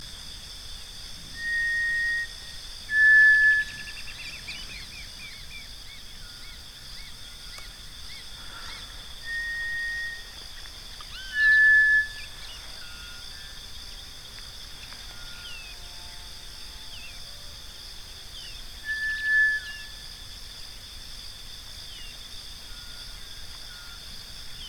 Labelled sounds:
Cinereous Tinamou (Crypturellus cinereus)
- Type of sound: song
- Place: Carajás, Salobo area, Pará, Brazil
- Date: 2005-01-17 08:15
- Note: ID certainty 100%. (Archiv. tape 355 side A track 28 seq. A)